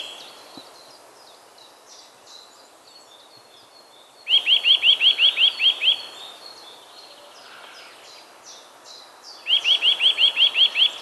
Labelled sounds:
Eurasian Nuthatch (Sitta europaea)
- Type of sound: song